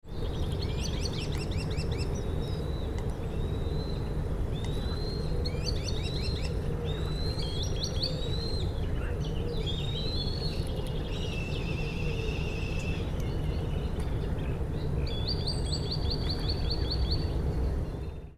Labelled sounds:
Green Sandpiper (Tringa ochropus)
- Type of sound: call
- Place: Russin, Genève, Switzerland
- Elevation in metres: 350
- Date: 2007-07-12
- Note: Calls by two migrants